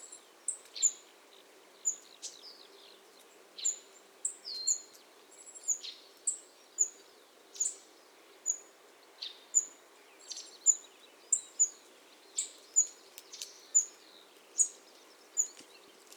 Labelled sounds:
Black-faced Bunting (Emberiza spodocephala)